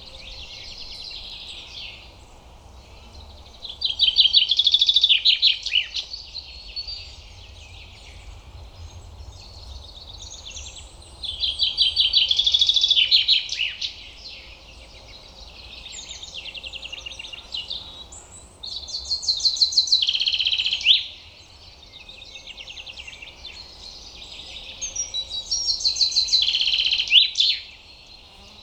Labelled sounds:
Common Chaffinch (Fringilla coelebs)
- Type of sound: song